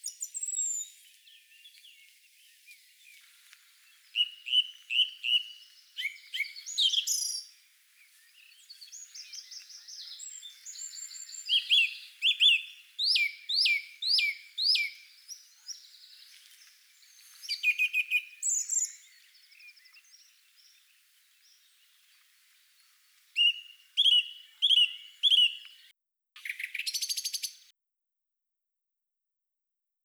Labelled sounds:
Song Thrush (Turdus philomelos)
- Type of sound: song